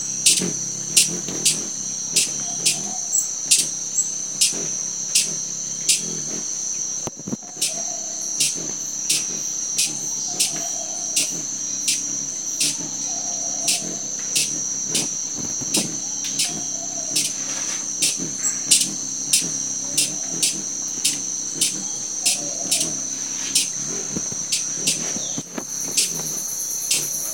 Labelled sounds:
Blue-fronted Lancebill (Doryfera johannae)
- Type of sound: call